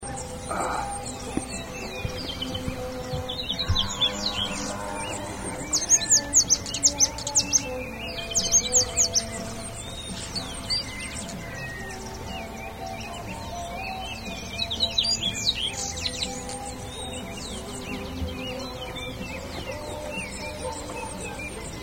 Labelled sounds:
Black-and-white Seedeater (Sporophila luctuosa)
- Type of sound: song
- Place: San Bernardo (Cundinamarca), Colombia
- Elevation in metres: 2500
- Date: 2008-08-03 07:05